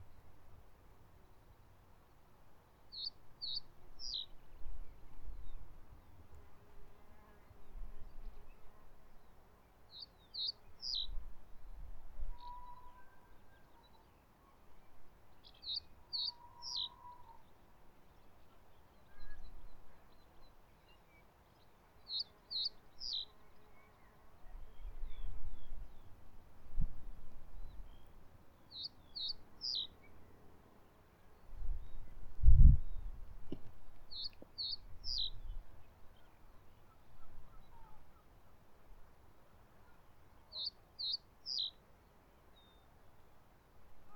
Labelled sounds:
Common Reed Bunting (Emberiza schoeniclus)
- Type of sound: song
- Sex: male
- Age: adult
- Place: SAFC Academy Pools, County Durham, United Kingdom
- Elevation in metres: 10
- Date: 2020-06-02 14:50